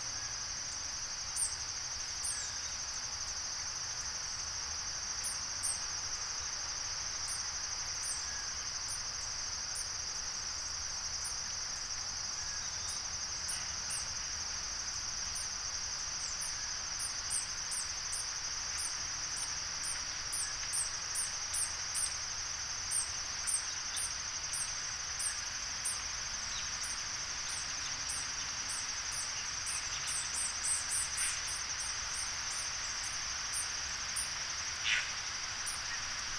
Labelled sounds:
Field Sparrow (Spizella pusilla)
- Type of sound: begging call
- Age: juvenile
- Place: Lower Moreland (near Bryn Athyn), Montgomery County, Pennsylvania, United States
- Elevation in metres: 60
- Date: 2023-08-31 07:49